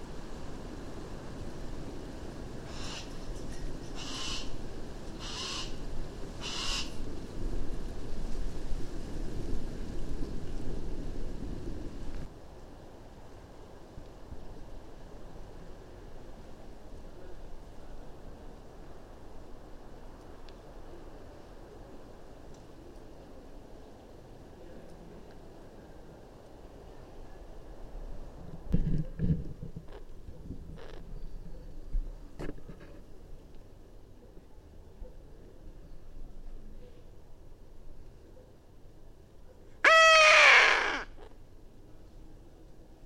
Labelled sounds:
Harris's Hawk (Parabuteo unicinctus)
- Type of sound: call
- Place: El Ocotal, Timilpan, Estado de México, Mexico
- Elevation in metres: 2800
- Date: 2017-06-22 21:00
- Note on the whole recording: wildtronics mono amplified DR05 Captive birds. at least 2 birds calling